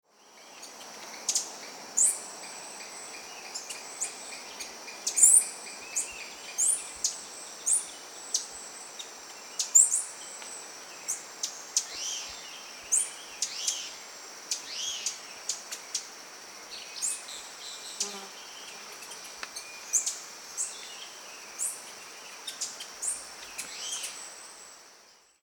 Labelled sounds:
Paradise Tanager (Tangara chilensis)
- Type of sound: call
- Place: Régina, Montagne tortue, French Guiana
- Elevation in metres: 60
- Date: 2010-09-14